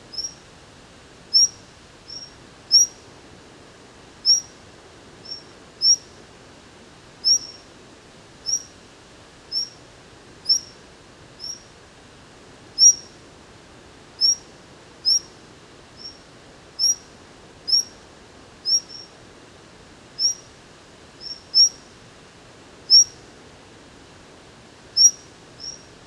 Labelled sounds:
Indian Blue Robin (Larvivora brunnea)